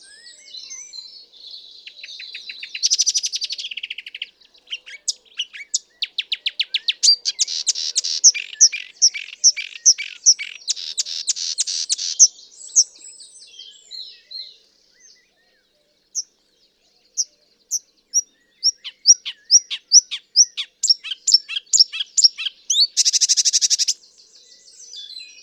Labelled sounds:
Marsh Warbler (Acrocephalus palustris)
- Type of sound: song